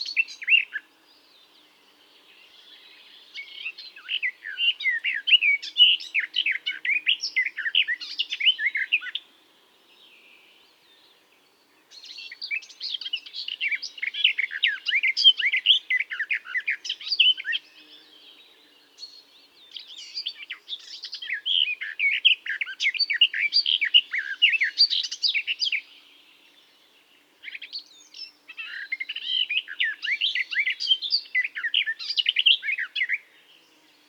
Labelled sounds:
Garden Warbler (Sylvia borin)
- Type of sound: song